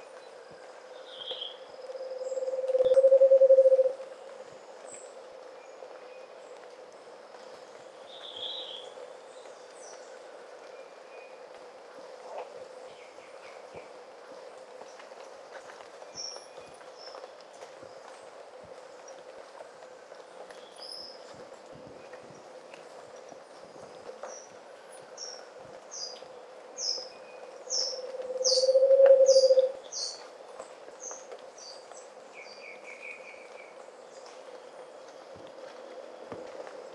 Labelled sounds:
Scaled Antpitta (Grallaria guatimalensis)
- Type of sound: song